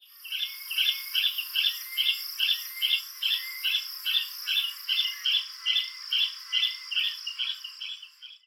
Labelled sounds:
Yellow-breasted Apalis (Apalis flavida)
- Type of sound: call
- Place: uMhlathuze Local Municipality (near Richards Bay), (South) Uthungulu DC, KwaZulu-Natal, South Africa
- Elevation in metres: 30
- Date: 2021-02-07 07:00